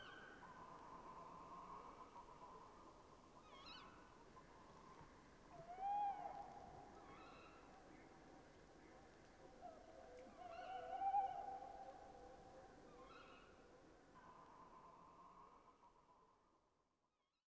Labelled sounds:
Tawny Owl (Strix aluco)